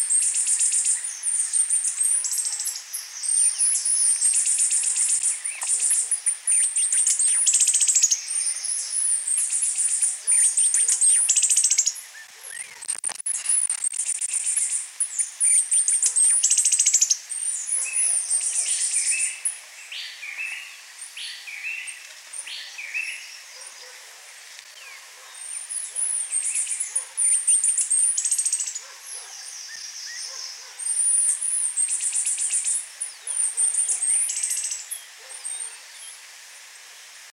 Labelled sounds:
Chestnut-capped Brushfinch (Arremon brunneinucha)
- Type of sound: Song